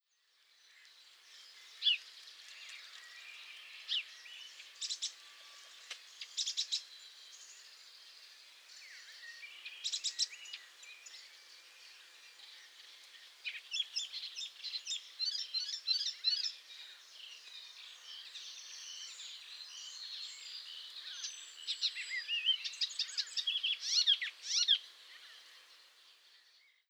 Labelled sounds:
Icterine Warbler (Hippolais icterina)
- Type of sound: call, song
- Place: Groede, Sluis, Zeeland, Netherlands
- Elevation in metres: 0
- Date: 2021-05-13 11:28